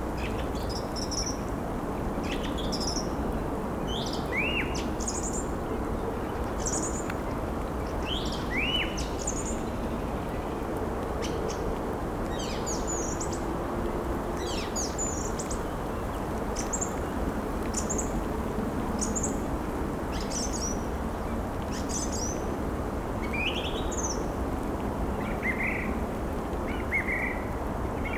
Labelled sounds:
Song Thrush (Turdus philomelos)